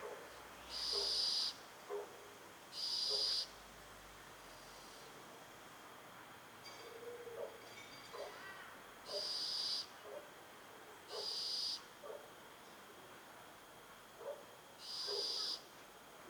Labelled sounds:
Western Barn Owl (Tyto alba)